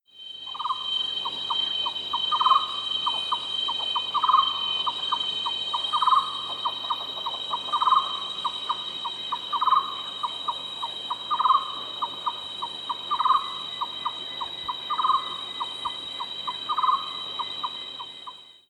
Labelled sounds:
Yellow-crowned Barbet (Psilopogon henricii)
- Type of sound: song
- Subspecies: henricii
- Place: Taman Negara National Park, Malaysia
- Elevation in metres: 110
- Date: 1988-03-05 14:30